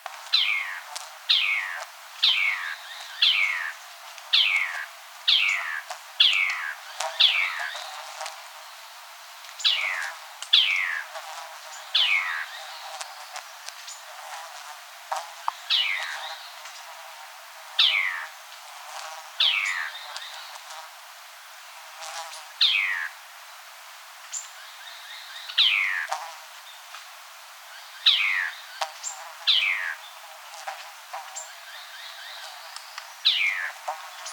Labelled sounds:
Moustached Wren (Pheugopedius genibarbis)
- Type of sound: call
- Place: Road to Remanso, Lençois, Lencois-BA, Bahia, Brazil
- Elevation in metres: 480
- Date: 2004-09-19 00:00